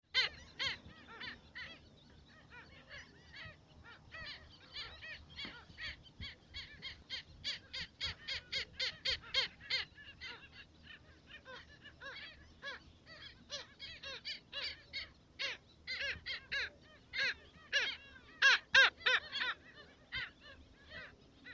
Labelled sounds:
Black Skimmer (Rynchops niger)
- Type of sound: alarm call, flight call, song
- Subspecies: intercedens
- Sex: female, male
- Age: adult
- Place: Departamento de Paysandú, Uruguay
- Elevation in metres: 0
- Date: 2019-12-13 19:00
- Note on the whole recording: los sonidos aquí grabados se registraron al momento de invadir el espacio que las aves destinaban para su colonia reproductiva